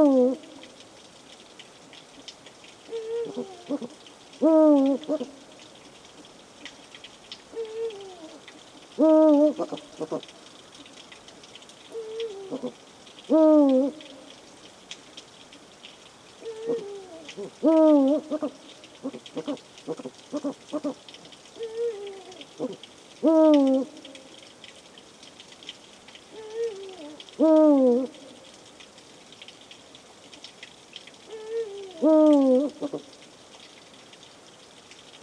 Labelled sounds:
Eurasian Eagle-Owl (Bubo bubo)